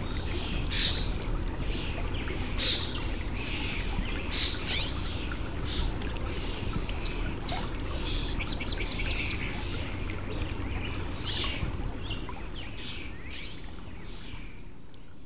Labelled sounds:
Song Sparrow (Melospiza melodia)
- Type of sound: song